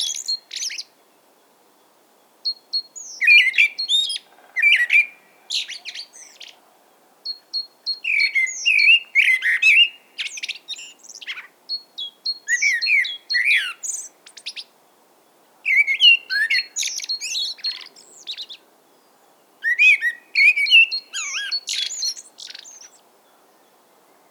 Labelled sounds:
Common Blackbird (Turdus merula)